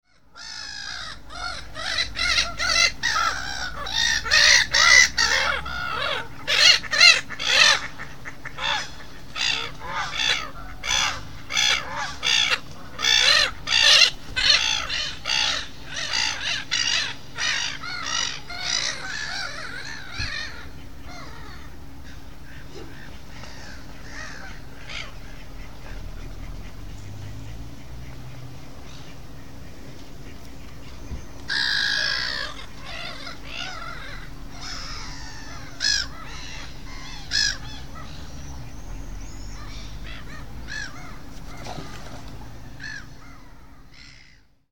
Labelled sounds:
Black-headed Gull (Chroicocephalus ridibundus)
- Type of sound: song
- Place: Ryde, Isle of Wight, England, United Kingdom
- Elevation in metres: 0
- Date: 2014-06-30 12:06